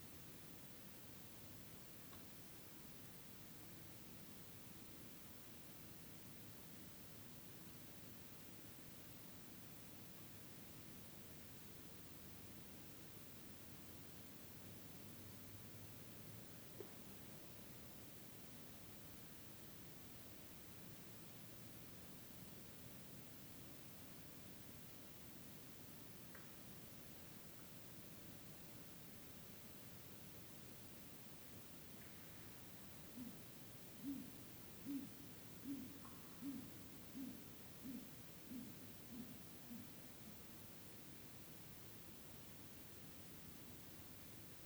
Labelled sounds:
Great Grey Owl (Strix nebulosa)
- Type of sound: song